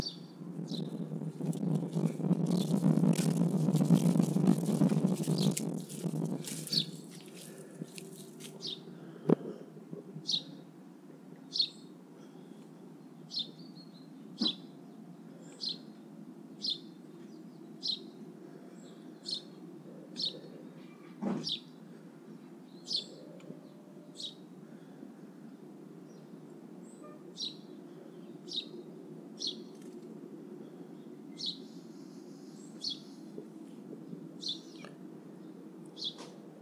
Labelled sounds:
Eurasian Tree Sparrow (Passer montanus)
- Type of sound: call
- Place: Bobingen / Schwettinger -in Bayern, Germany
- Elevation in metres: 516
- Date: 2022-10-18